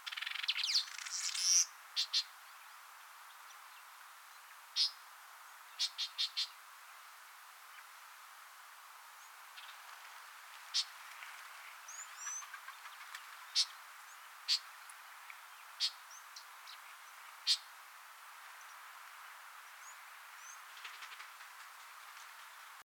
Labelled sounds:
Southern Masked Weaver (Ploceus velatus)